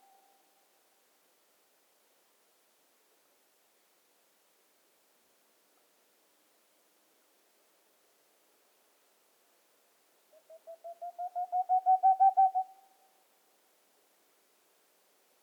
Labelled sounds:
Boreal Owl (Aegolius funereus)
- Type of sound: song